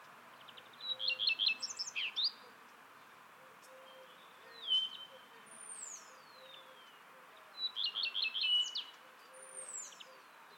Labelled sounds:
Common Redstart (Phoenicurus phoenicurus)
- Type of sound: song
- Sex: male
- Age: adult
- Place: Głogów (near Ruszowice), głogowski, Województwo dolnośląskie, Poland
- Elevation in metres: 100
- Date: 2023-05-03 13:15
- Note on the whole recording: garden